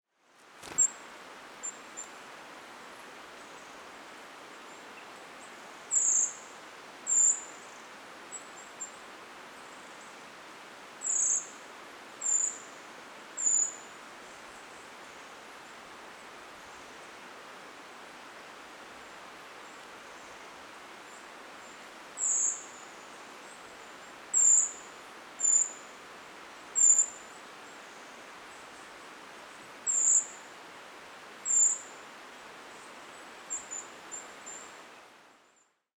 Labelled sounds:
Eurasian Treecreeper (Certhia familiaris)
- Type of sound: call
- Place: Bagnères-de-Luchon, Haute-Garonne, Occitanie, France
- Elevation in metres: 1100
- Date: 2023-08-06 09:00